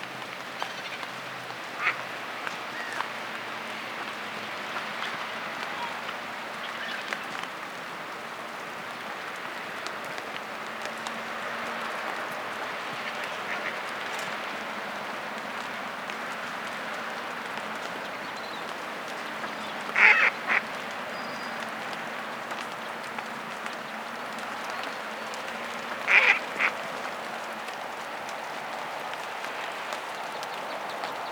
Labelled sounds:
Greater Scaup (Aythya marila)